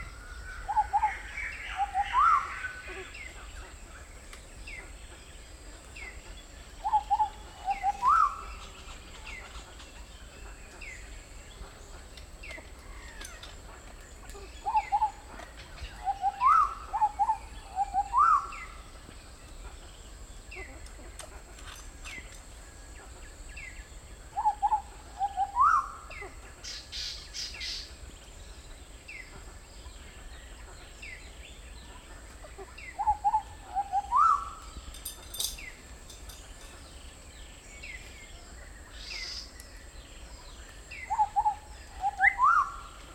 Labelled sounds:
Large Scimitar Babbler (Erythrogenys hypoleucos)
- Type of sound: song
- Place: Huai Mae Phriang (near Huai Mae Priang), Kaeng Krachan District, Phetchaburi, Thailand
- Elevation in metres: 220
- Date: 2023-06-30 09:45